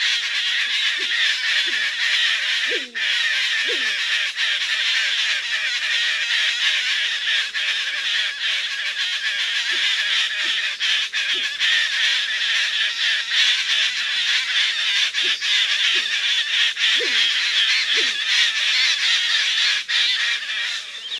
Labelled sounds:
San Blas Jay (Cyanocorax sanblasianus)
- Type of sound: call